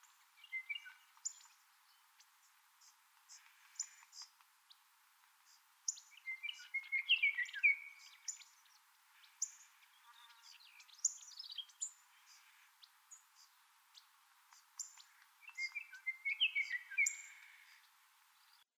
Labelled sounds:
Scott's Oriole (Icterus parisorum)